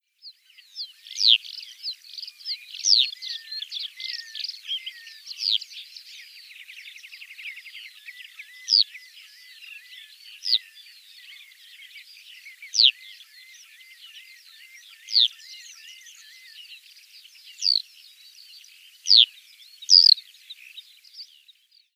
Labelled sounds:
Eurasian Skylark (Alauda arvensis)
- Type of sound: call
- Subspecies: dulcivox
- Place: steppe, southeast of Korgalzhyn, Aqmola province, Kazakhstan
- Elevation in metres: 340
- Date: 2013-05-06 06:30